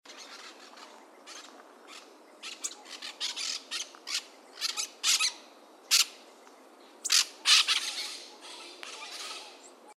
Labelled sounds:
Brown-throated Parakeet (Eupsittula pertinax)
- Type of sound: flight call
- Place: Agua Blanca, about 10 km NE, Portuguesa, Venezuela
- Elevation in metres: 220
- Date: 2008-01-24 09:00
- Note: Natural calls of group flying overhead